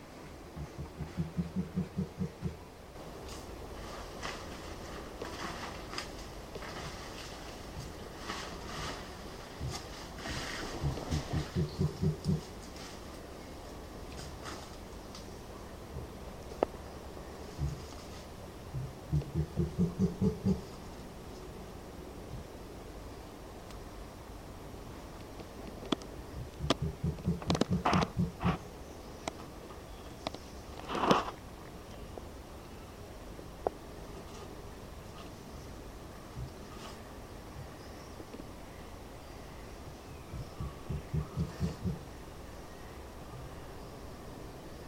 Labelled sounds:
Southern Cassowary (Casuarius casuarius)
- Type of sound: alarm call